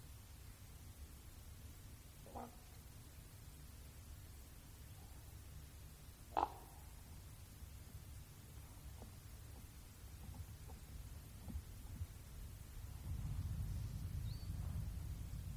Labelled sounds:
Northern Raven (Corvus corax)
- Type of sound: call